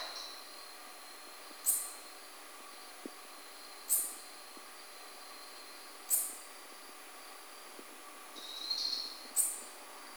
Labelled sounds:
Fieber's Walking Bush-cricket (Psorodonotus fieberi)
- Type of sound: calling song
- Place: Kyustendil, Rila mountains, Drojan Pass, Bulgaria
- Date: 1980-08-30